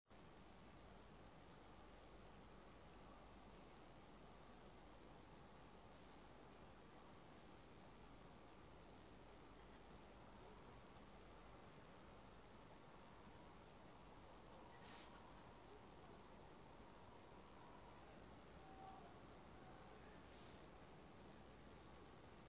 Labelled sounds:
Redwing (Turdus iliacus)
- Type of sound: nocturnal flight call
- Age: adult
- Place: Great Britain (near Highbridge), Somerset, England, United Kingdom
- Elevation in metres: 10
- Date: 2021-10-13 00:43
- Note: Some of the record NocMig count for me